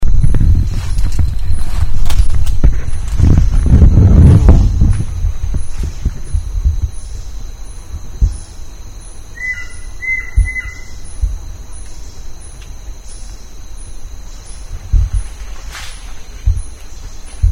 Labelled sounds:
White-bellied Antpitta (Grallaria hypoleuca)
- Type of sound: song
- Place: Colombia San Bernardo (Cundinamarca), Colombia
- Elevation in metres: 2500
- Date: 2008-08-03 07:07